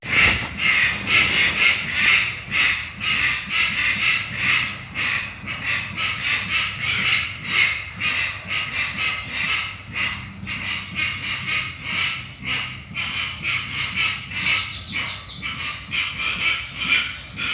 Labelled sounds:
Chestnut Rail (Eulabeornis castaneoventris)
- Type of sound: call, duet
- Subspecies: castaneoventris
- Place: Lee Point, Darwin Municipality, Northern Territory, Australia
- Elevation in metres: 10
- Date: 2021-07-20 08:23
- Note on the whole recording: two pair calling/duetting, appears to be territorial; recording begins with the closer pair, at a distance of about 50m, across the creek; note the deep "blooping" sound that forms part of the call; at 0:25 the first pair stop and a second pair, perhaps 200 (or more ?) to the south of the recordist, can be heard, presumably having started before the initial pair had finished; at this distance the blooping sound is not evident; seems that the typical vocalisations of this species are duets between a pair and are for the purpose of territorial marking; sometimes the duetting causes another pair to respond, but usually not; from my experience, Chestnut Rails do not respond to playback